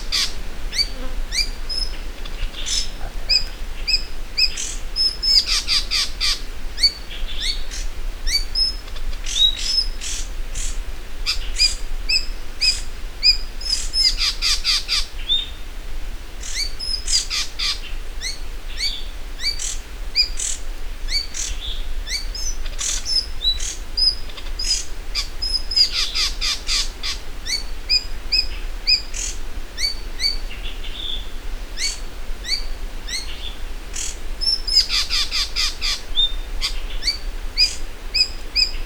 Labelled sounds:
Crested Drongo (Dicrurus forficatus)